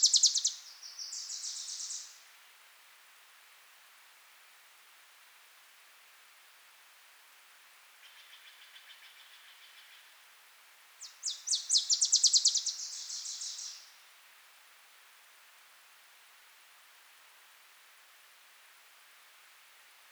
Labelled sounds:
Wilson's Warbler (Cardellina pusilla)
- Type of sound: call, song
- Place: Cummins Ridge Trail, Lane County, Oregon, United States
- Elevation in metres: 380
- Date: 2022-04-22 14:25